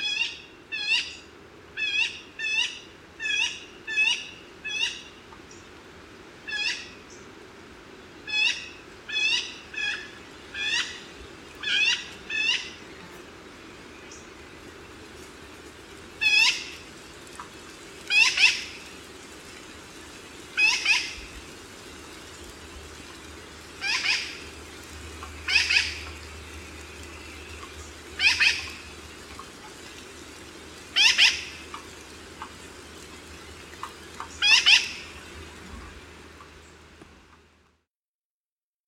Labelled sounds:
Black-billed Magpie (Pica hudsonia)